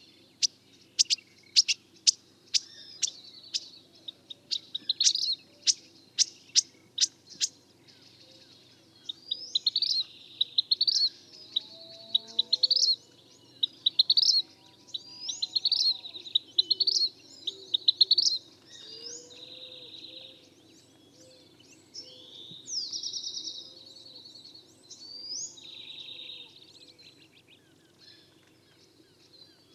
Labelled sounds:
Vermilion Flycatcher (Pyrocephalus obscurus)
- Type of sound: dawn song